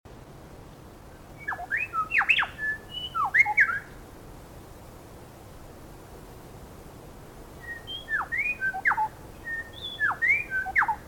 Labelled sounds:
Whiskered Wren (Pheugopedius mystacalis)
- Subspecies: mystacalis